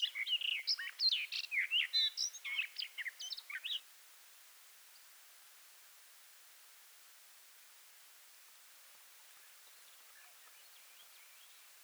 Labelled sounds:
Barred Warbler (Curruca nisoria)
- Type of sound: song